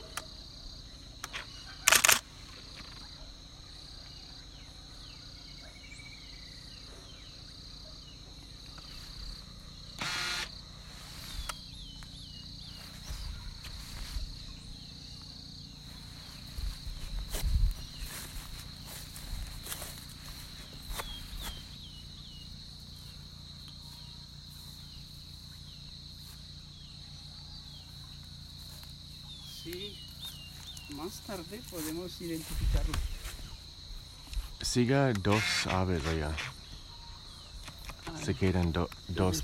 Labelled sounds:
Chestnut-crowned Becard (Pachyramphus castaneus)
- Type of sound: song